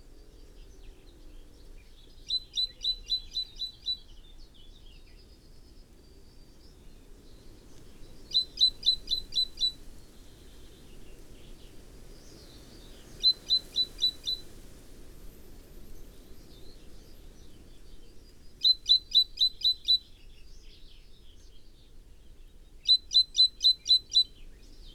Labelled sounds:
Great Tit (Parus major)
- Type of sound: song